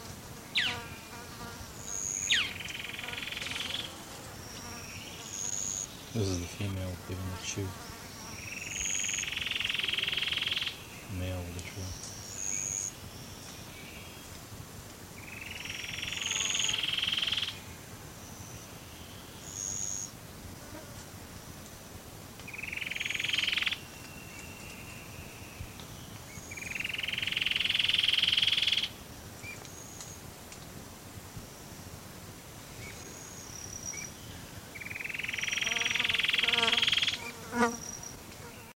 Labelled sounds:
Cherrie's Antwren (Myrmotherula cherriei)
- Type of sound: song